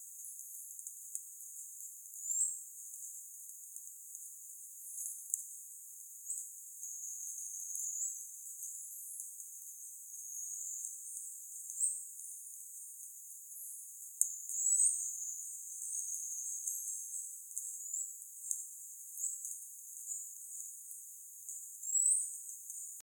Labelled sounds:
Golden-breasted Fruiteater (Pipreola aureopectus)
- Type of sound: call